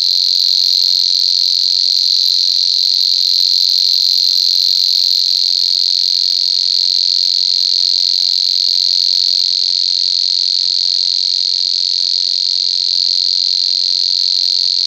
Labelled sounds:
Savi's Warbler (Locustella luscinioides)
- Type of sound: song